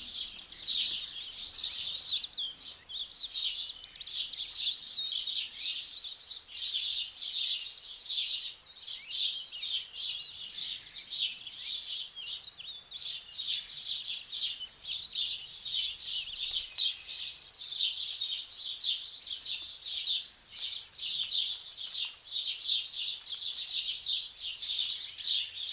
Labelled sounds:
House Sparrow (Passer domesticus)